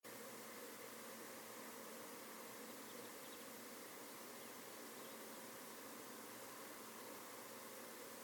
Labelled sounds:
European Greenfinch (Chloris chloris)
- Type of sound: nocturnal flight call
- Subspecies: gree
- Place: Great Britain (near Stirling), Stirling, Scotland, United Kingdom
- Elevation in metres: 10
- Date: 2020-09-23 05:30
- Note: Heard over suburban garden prior to commencement of dawn chorus. Any ideas gratefully received